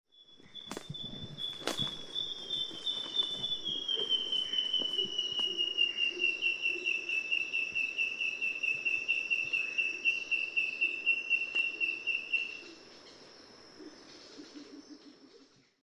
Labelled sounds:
Kadavu Fantail (Rhipidura personata)
- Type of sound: song
- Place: Vunisea - Namara Road, Kadavu, Fiji
- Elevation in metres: 100
- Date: 2012-06-28 16:23
- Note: Bird singing in low strata in secondary forest. Recording equipment: Telinga Pro 7 Stereo Dat Mic, Sound Devices 702